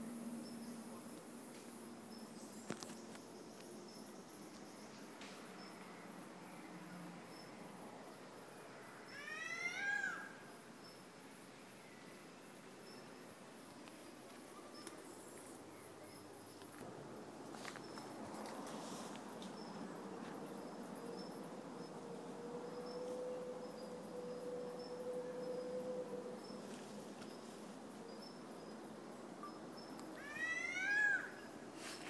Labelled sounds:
Grey-headed Kite (Leptodon cayanensis)
- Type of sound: song
- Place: Guaramirim, Guaramirim, Santa Catarina, Brazil
- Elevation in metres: 20
- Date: 2014-12-02 09:30